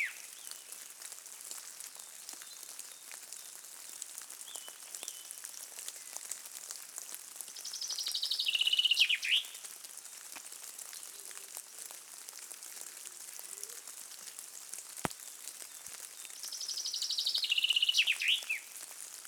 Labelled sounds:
Common Chaffinch (Fringilla coelebs)
- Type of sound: song